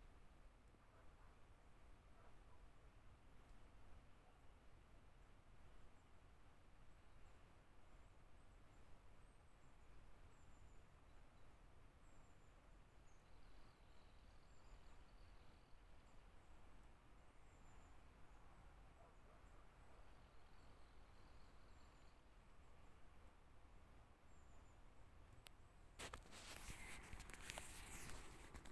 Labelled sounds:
Savi's Warbler (Locustella luscinioides)
- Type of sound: subsong